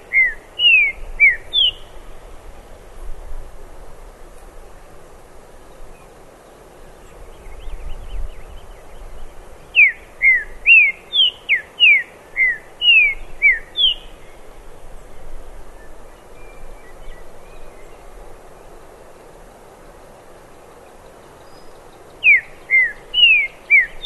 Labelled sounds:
Green-winged Saltator (Saltator similis)
- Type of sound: song